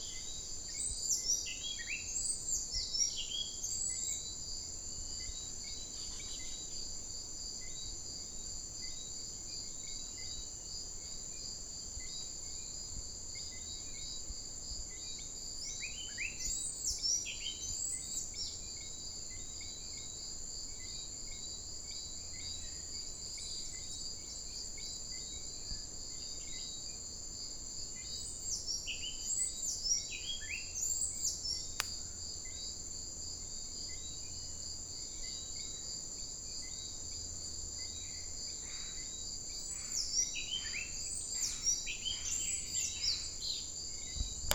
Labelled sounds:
Brown Trembler (Cinclocerthia ruficauda)
- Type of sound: song
- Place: Le Gosier, Le Gosier, Grande-Terre, France
- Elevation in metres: 40
- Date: 2017-06-10 07:00